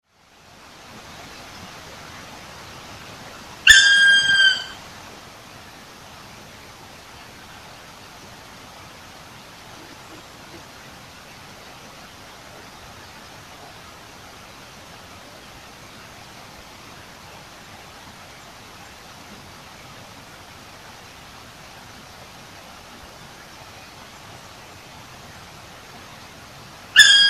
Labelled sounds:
Black Woodpecker (Dryocopus martius)
- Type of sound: call
- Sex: female
- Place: Lippitte, Strelcha, Pazardzhik Province, Bulgaria
- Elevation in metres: 480
- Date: 2015-09-16 19:15